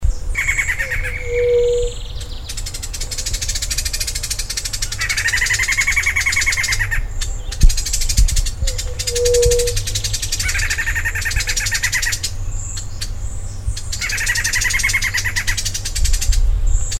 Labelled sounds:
Black-crested Antshrike (Sakesphorus canadensis)
- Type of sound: call
- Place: Albania (Guajira), Colombia
- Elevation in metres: 400
- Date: 2005-06-15 08:00